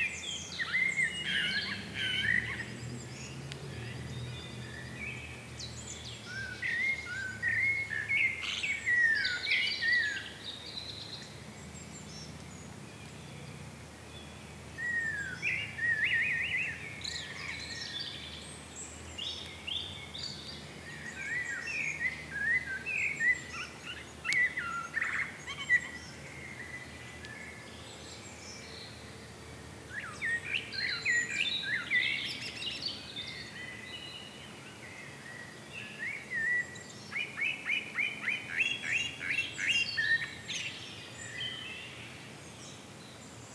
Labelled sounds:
Common Blackbird (Turdus merula)